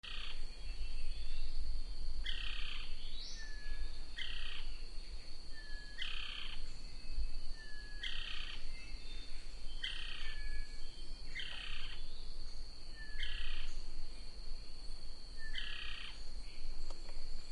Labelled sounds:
Collared Trogon (Trogon collaris)
- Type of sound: song, trill song
- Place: Mexico above Valle Nacional km 72, Mexico
- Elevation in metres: 1280
- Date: 2007-05-31 10:00